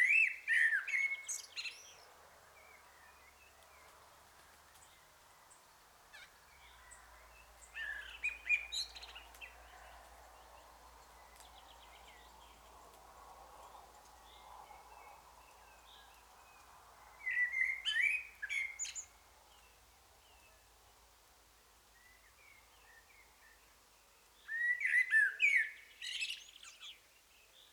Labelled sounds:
Common Blackbird (Turdus merula)
- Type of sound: song